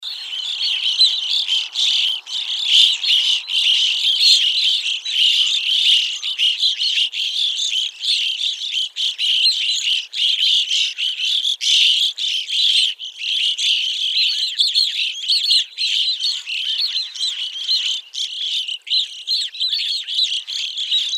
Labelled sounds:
Evening Grosbeak (Hesperiphona vespertina)
- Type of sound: call
- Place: Ward, Boulder Co., Colorado, United States
- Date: 2010-02-28 07:30
- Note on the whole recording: Flight calls and trill calls from a large (~35+ individuals) flock. These birds are of the type 4 referred to in Sewall et. al. (2004)